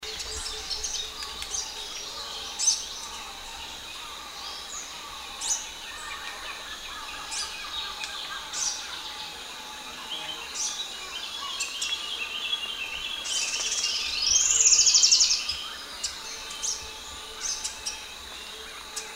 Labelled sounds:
Olive-bellied Sunbird (Cinnyris chloropygius)
- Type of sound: call
- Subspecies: chloropygius
- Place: Campo Ma'an Reserve, Cameroon
- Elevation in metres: 100
- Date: 2012-03-26
- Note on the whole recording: singing in open farmbush habitat